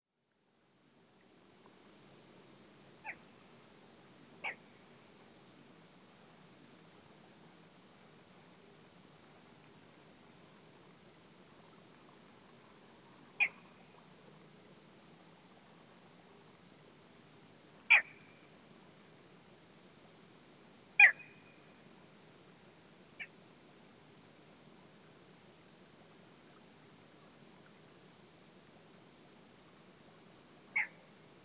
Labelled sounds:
Striated Heron (Butorides striata)
- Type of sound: flight call, nocturnal flight call
- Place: Jiuduansha Wetland National Nature Reserve, Shanghai, China
- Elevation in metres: 0
- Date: 2023-09-07 19:37